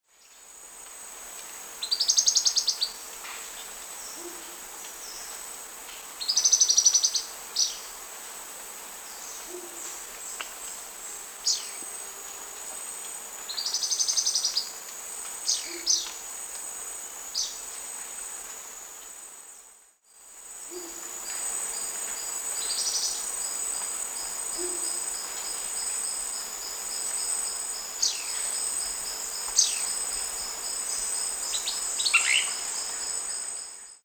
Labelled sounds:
Blue-crowned Manakin (Lepidothrix coronata)
- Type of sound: call, song
- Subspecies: minuscula
- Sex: male
- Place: Esmeraldas: Awacachi Biological Corridor, Río Bogotá area, Ecuador
- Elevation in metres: 100